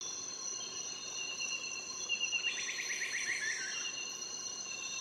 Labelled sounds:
Amazonian Barred Woodcreeper (Dendrocolaptes certhia)
- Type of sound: song
- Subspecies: radiolatus
- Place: Finca San Carlos, Vereda Peneya, Puerto Asís, Putumayo, Colombia
- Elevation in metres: 280
- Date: 2018-06-12 05:50